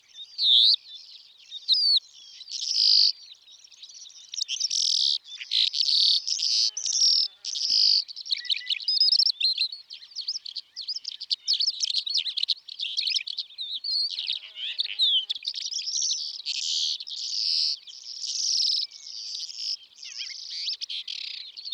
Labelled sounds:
Calandra Lark (Melanocorypha calandra)
- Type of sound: song
- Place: Campo de Belchite (near Codo), Zaragoza, Aragon, Spain
- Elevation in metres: 260
- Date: 2022-05-18 06:00